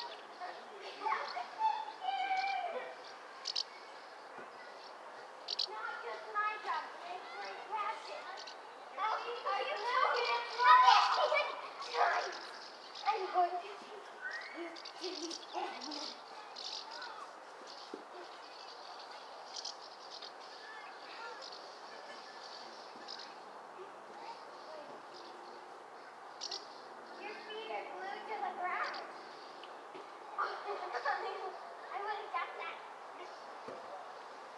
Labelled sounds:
Common House Martin (Delichon urbicum)
- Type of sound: flight call